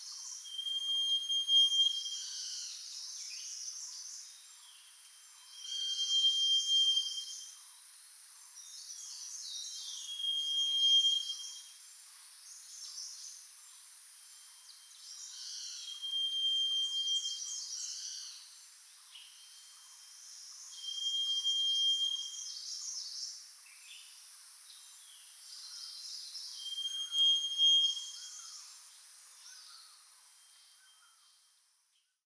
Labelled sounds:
Green Cochoa (Cochoa viridis)
- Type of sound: song